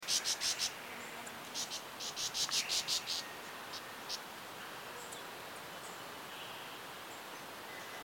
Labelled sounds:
White-browed Scrubwren (Sericornis frontalis)
- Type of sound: call
- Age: adult
- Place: Wirrawilla Rainforest walk, Toolangi, Victoria, Australia
- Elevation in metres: 650
- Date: 2023-02-18 10:15
- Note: A bird calling while feeding in the undergrowth